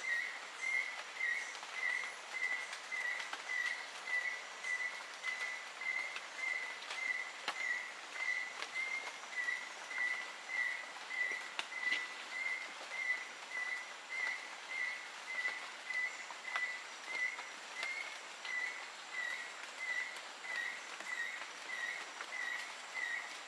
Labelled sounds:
Black-crowned Antpitta (Pittasoma michleri)
- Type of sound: song